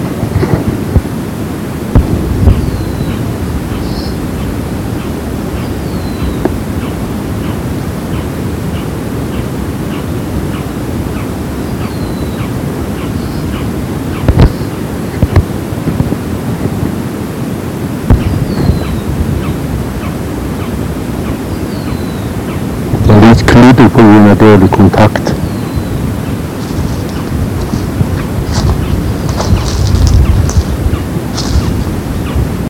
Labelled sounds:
Ampay Tapaculo (Scytalopus whitneyi)